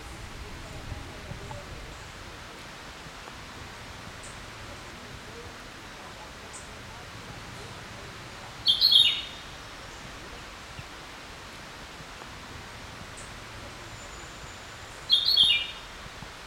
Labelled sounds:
Andean Solitaire (Myadestes ralloides)
- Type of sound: song